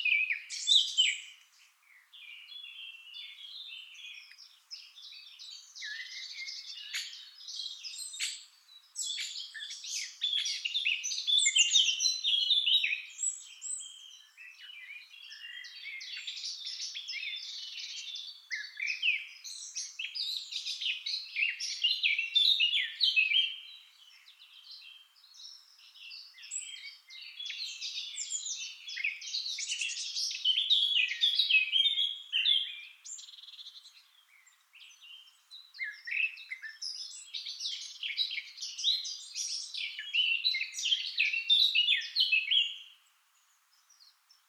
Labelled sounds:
Eurasian Blackcap (Sylvia atricapilla)
- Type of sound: song